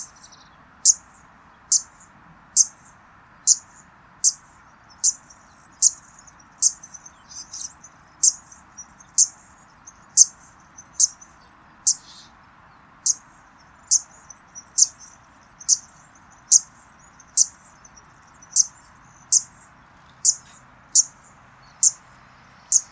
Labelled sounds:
Zitting Cisticola (Cisticola juncidis)